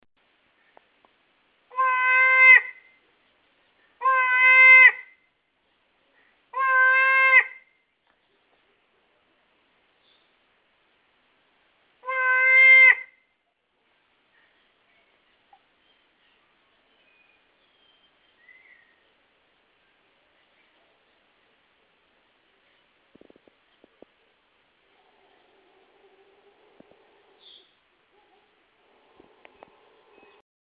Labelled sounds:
Western Tragopan (Tragopan melanocephalus)
- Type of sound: call, bleating call
- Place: Sarahan, Shimla, Himachal Pradesh, India
- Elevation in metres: 2200
- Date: 2012-05-02 10:00